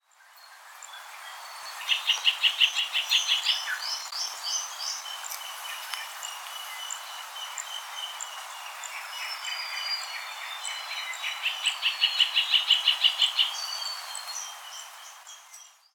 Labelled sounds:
Pied Triller (Lalage nigra)
- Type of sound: call
- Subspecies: nigra
- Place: Mataking Island, Sabah, Malaysia
- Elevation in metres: 10
- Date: 2023-09-21 13:30